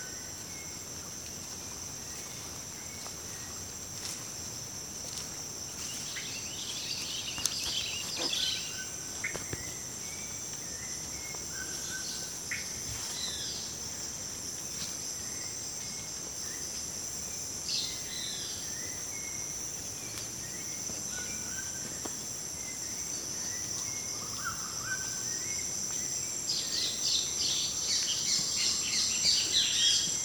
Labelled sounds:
White-throated Toucan (Ramphastos tucanus)
- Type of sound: song